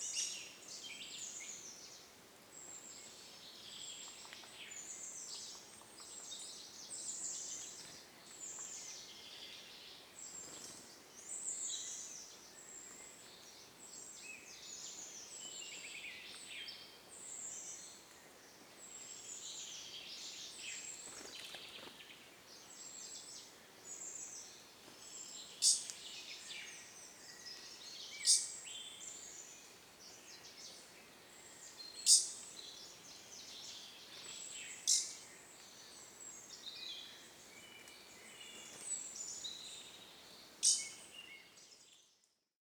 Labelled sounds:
Red-breasted Flycatcher (Ficedula parva)
- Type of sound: call